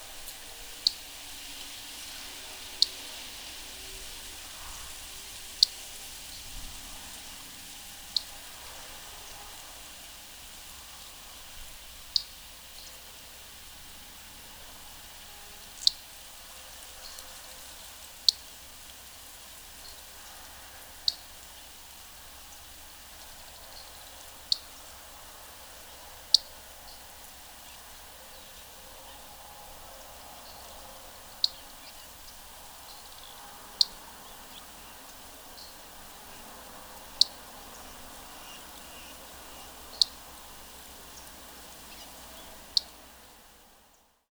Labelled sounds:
Fork-tailed Flycatcher (Tyrannus savana)
- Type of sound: chamado